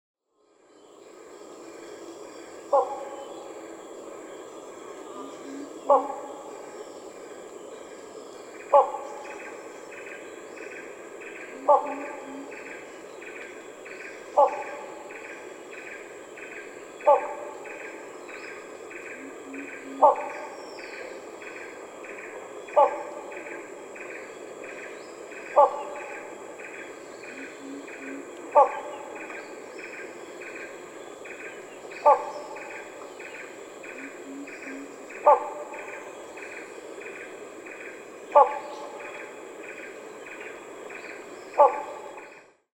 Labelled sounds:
Rhinoceros Hornbill (Buceros rhinoceros)
- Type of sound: call
- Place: Rainforest Discovery Center, Sepilok, Sabah, Borneo, Malaysia
- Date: 2017-02-10 12:00